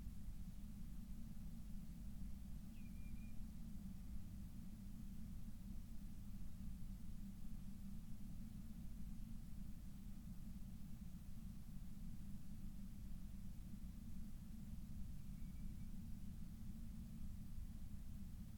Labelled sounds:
Common Redshank (Tringa totanus)
- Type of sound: nocturnal flight call